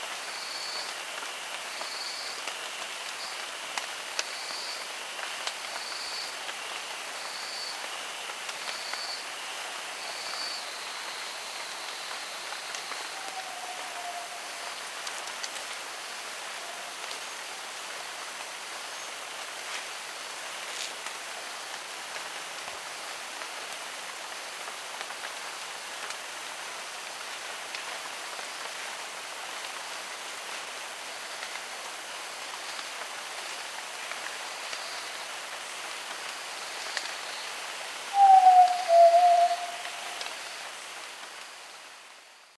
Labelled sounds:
Yellow-legged Tinamou (Crypturellus noctivagus)
- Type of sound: song